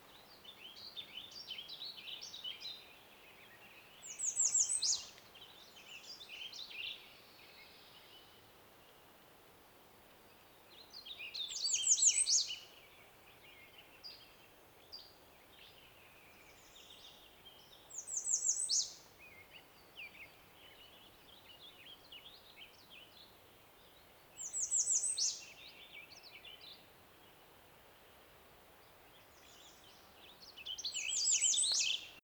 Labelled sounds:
American Redstart (Setophaga ruticilla)
- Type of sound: song